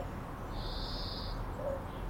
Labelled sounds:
European Greenfinch (Chloris chloris)
- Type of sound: song
- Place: Sainte-Foy-d'Aigrefeuille, Haute-Garonne, Occitanie, France
- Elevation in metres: 170
- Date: 2019-05-14 07:00